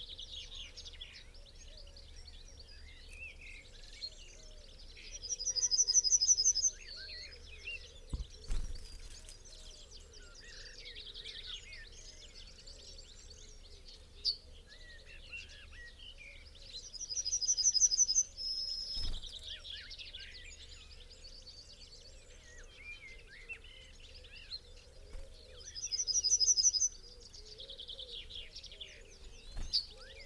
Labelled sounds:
Yellowhammer (Emberiza citrinella)
- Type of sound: song